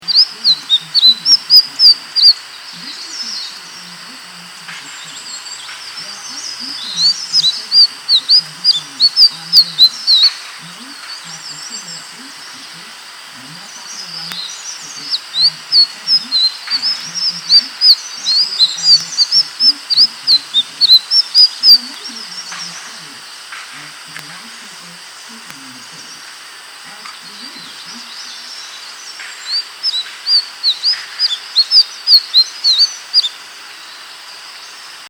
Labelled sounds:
Indigo Flycatcher (Eumyias indigo)
- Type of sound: song
- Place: Mount Kinabalu, Sabah, Borneo, Malaysia